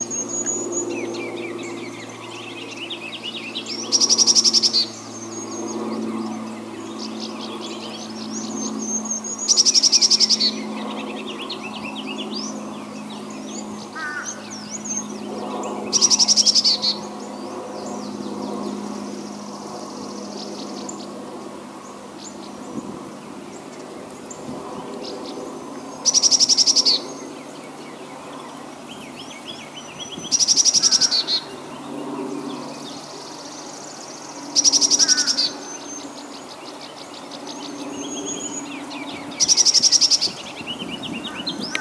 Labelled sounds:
Carolina Chickadee (Poecile carolinensis)
- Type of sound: call
- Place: North Carolina (near Durham), Durham County, North Carolina, United States
- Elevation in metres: 90
- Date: 2017-04-10 09:30